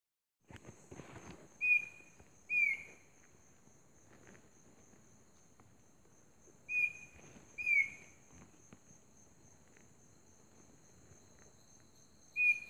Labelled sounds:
Chestnut-backed Antbird (Poliocrania exsul)
- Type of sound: song
- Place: El Paujil ProAves reserve, Colombia
- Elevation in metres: 240
- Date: 2016-07-19 16:00